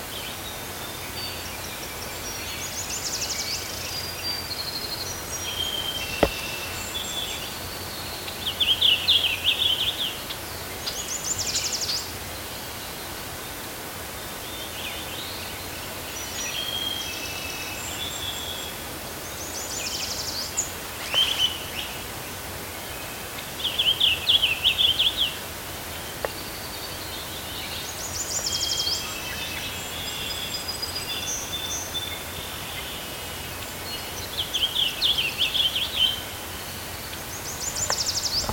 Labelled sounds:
Blue Grosbeak (Passerina caerulea)
- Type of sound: song